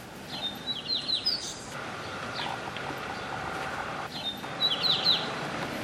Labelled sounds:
Yellow-bellied Seedeater (Sporophila nigricollis)
- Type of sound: song
- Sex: male
- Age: adult
- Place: Feliz Natal, Mato Grosso, Brazil
- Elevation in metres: 340
- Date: 2023-02-22 7:57
- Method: in the hand